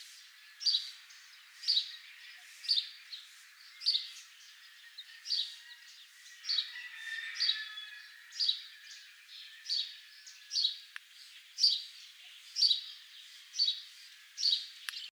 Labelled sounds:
House Sparrow (Passer domesticus)
- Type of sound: call